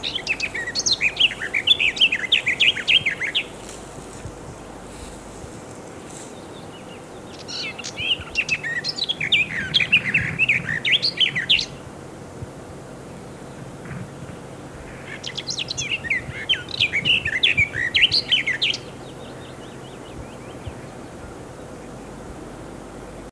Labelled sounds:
Garden Warbler (Sylvia borin)
- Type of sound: song